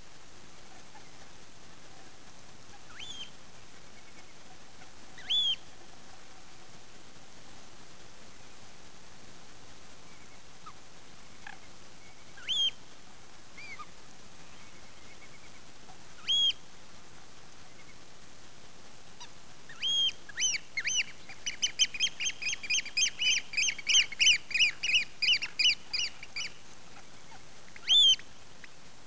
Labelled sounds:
Eurasian Oystercatcher (Haematopus ostralegus)